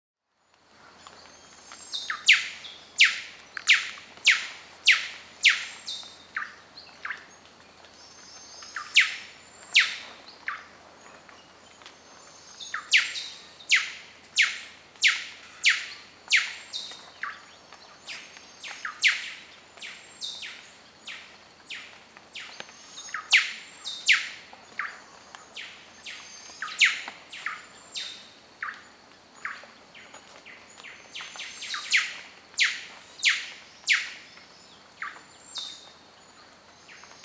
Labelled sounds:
Regent Whistler (Pachycephala schlegelii)
- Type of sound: song
- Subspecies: obscurior
- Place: Mananda ridge, upper Hegigio R basin, Hela Prov, Papua New Guinea
- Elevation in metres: 1800
- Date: 2014-05-01 10:55